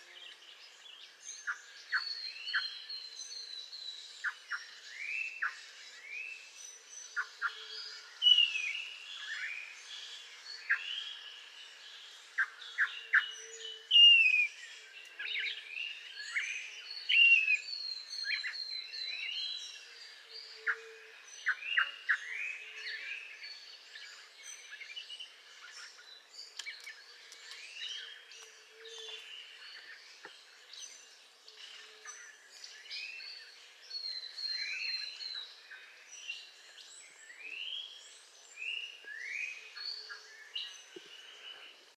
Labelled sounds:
Rufous-backed Thrush (Turdus rufopalliatus)